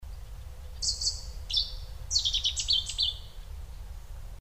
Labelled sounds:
Cetti's Warbler (Cettia cetti)
- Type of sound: song
- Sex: male
- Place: arroyo algarbe, hinojos, huelva, andalucía, Spain
- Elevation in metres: 60
- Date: 2017-09-27
- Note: grabado en el zarzal de un arroyo que cruza un bosque mixto de pinos y alcornoques